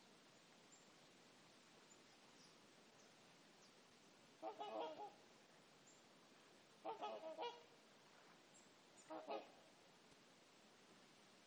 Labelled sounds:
Trumpeter Swan (Cygnus buccinator)
- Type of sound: call